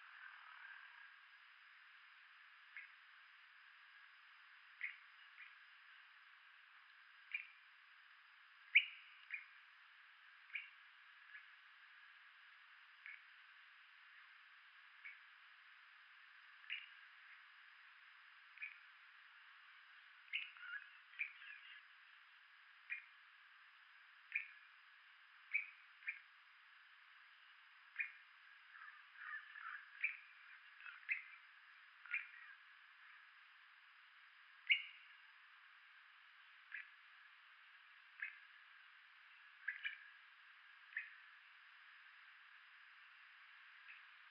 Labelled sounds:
Swainson's Thrush (Catharus ustulatus)
- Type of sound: call